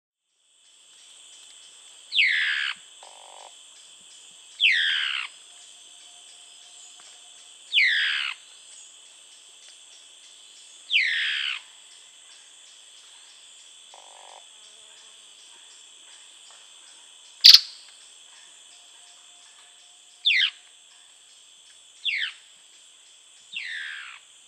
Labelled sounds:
Rufous-throated Antbird (Gymnopithys rufigula)
- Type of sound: call
- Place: Mozeskreek area, W Suriname, Suriname
- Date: 2014-03-11 16:00